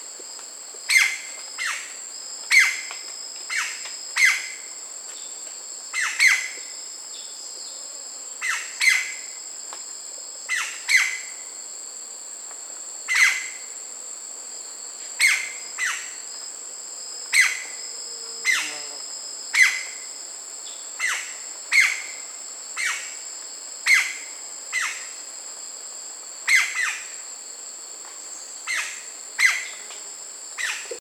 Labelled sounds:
White-bellied Woodpecker (Dryocopus javensis)
- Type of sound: call